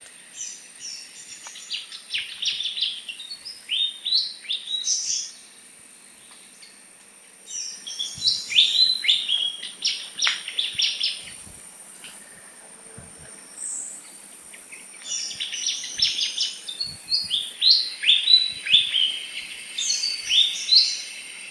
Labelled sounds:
Malaysian Pied Fantail (Rhipidura javanica)
- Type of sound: song
- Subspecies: longicauda
- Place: Tuanan research station, Central Kalimantan, Borneo, Indonesia
- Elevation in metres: 2
- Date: 2009-12-06